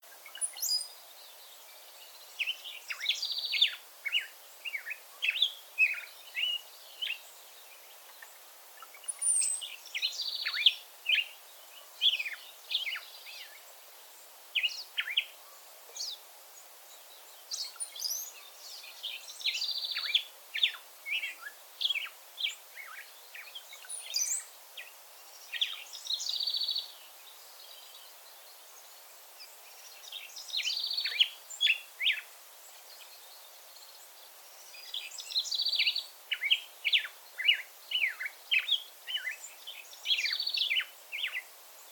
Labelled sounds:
Black-headed Grosbeak (Pheucticus melanocephalus)
- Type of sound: song
- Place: Yolo Bypass Wildlife Area, Yolo County, California, United States
- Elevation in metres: 10
- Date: 2020-04-25 08:30